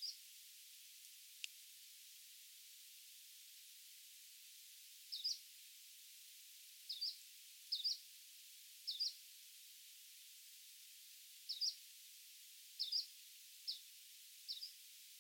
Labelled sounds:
Hume's Leaf Warbler (Phylloscopus humei)
- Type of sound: call